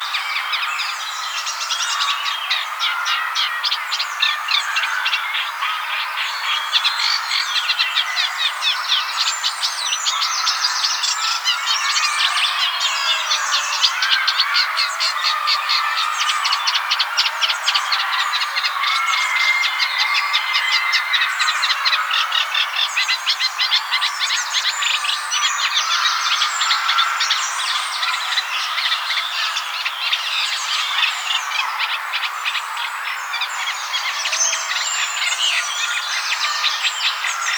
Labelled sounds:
Eurasian Reed Warbler (Acrocephalus scirpaceus)
- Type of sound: song
- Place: Jette, Bruxelles, Belgium
- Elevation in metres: 20
- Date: 2018-05-30 09:41
- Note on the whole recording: Habitat: urban environment, ecologically managed park